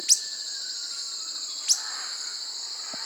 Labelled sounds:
Needle-billed Hermit (Phaethornis philippii)
- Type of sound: flight call
- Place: Reserva Natural Palmarí, Rio Javarí, AM, Brazil
- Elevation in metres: 80
- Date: 2019-01-19 10:30